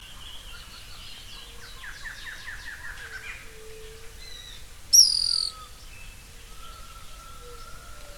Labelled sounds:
Plain Inezia (Inezia inornata)
- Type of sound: ID certainty 100%. (Archiv. tape 378 side B track 22 seq. B)